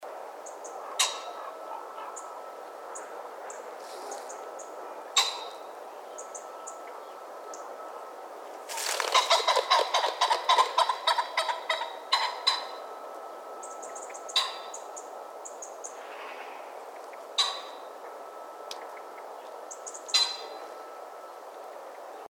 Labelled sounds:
Common Pheasant (Phasianus colchicus)
- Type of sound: alarm call
- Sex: female
- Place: Goleniów, Zachodniopomorskie, Poland
- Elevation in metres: 20
- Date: 2023-12-01 13:30
- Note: bird flushed by cat